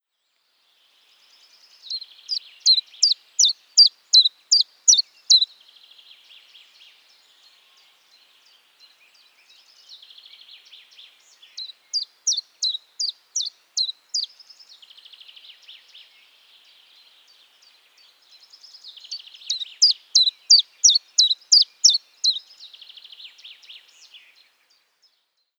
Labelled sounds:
Common Chiffchaff (Phylloscopus collybita)
- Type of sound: song
- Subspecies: abietinus
- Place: Vihtra, Põhja-Pärnumaa Rural Municipality, Pärnu County, Estonia
- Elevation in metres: 30
- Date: 2022-04-22 07:30